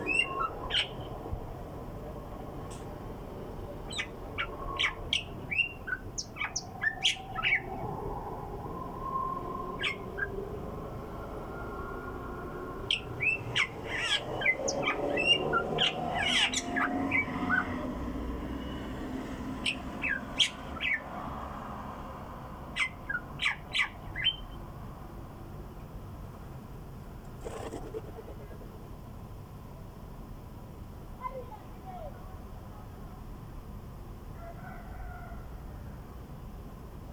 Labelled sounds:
Greater Blue-eared Starling (Lamprotornis chalybaeus)
- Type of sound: song